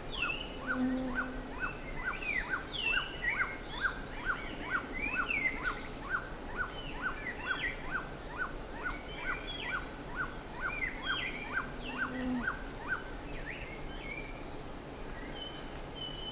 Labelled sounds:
Andean Guan (Penelope montagnii)
- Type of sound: call